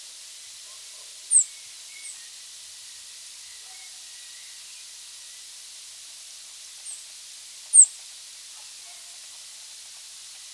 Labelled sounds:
Rock Bunting (Emberiza cia)
- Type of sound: alarm call